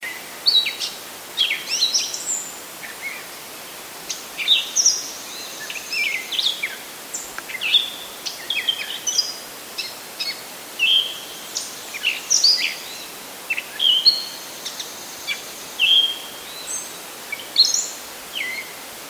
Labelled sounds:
Grey Catbird (Dumetella carolinensis)
- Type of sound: song
- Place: Martin Hugh Macguire Hemlocks BCA, Clarence Fahnestock Memorial SP, New York, United States
- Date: 2013-06-22 08:25